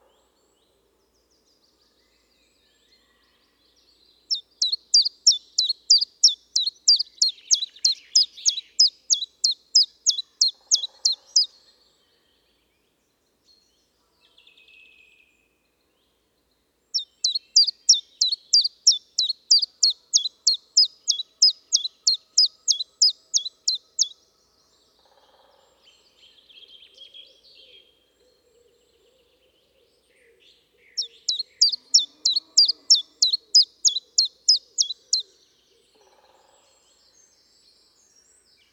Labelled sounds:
Common Chiffchaff (Phylloscopus collybita)
- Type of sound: song